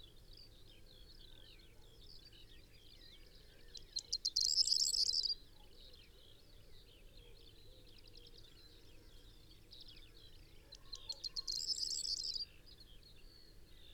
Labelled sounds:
Corn Bunting (Emberiza calandra)
- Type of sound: song